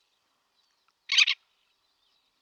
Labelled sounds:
Great Spotted Cuckoo (Clamator glandarius)
- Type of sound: call, song
- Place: Campo de Belchite (near Codo), Zaragoza, Aragon, Spain
- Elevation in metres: 260
- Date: 2022-05-18 06:00